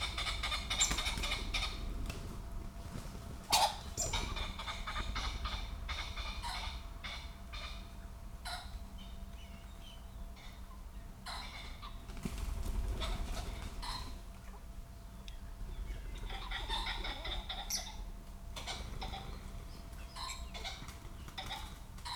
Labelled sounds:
Common Pheasant (Phasianus colchicus)